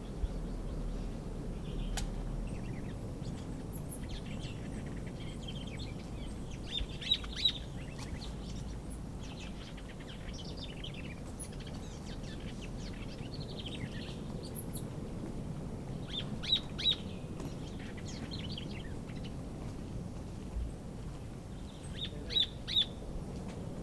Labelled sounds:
Orange-eyed Thornbird (Phacellodomus erythrophthalmus)
- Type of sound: Song